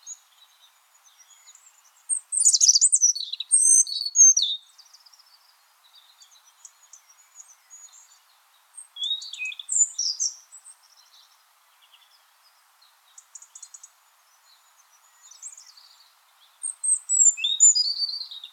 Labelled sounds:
European Robin (Erithacus rubecula)
- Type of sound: song